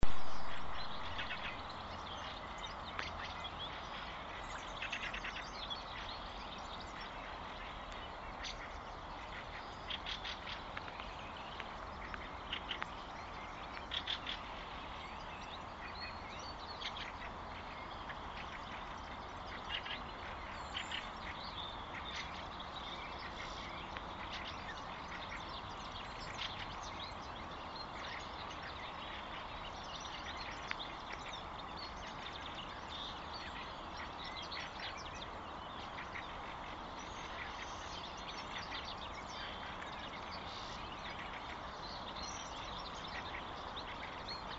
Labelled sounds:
European Goldfinch (Carduelis carduelis)
- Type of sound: song
- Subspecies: volgensis
- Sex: male
- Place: Cheboksary, gorod Cheboksary, Chuvashia, Russian Federation
- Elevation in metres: 180
- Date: 2013-04-17 09:30